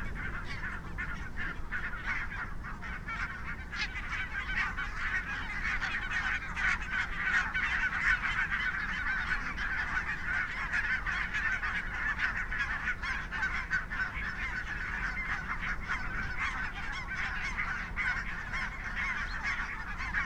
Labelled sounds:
Barnacle Goose (Branta leucopsis)